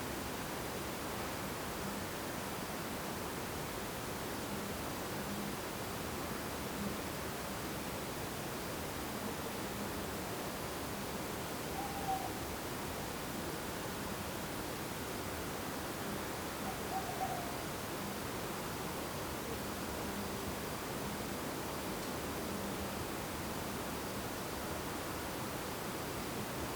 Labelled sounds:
Tawny Owl (Strix aluco)
- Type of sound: song